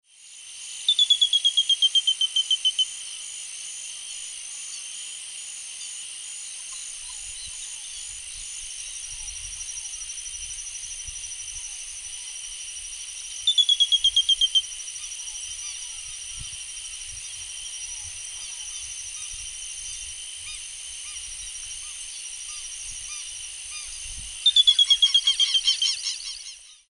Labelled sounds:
Grey-breasted Crake (Laterallus exilis)
- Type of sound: call
- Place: Bom Jesus de Goiás, Bom Jesus de Goiás, Goiás, Brazil
- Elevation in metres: 400
- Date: 2014-11-03 09:00